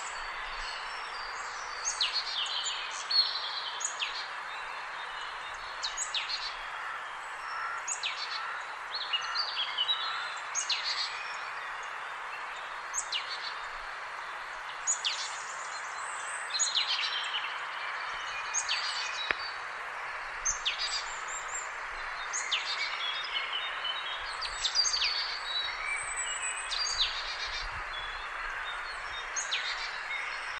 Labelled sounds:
Marsh Tit (Poecile palustris)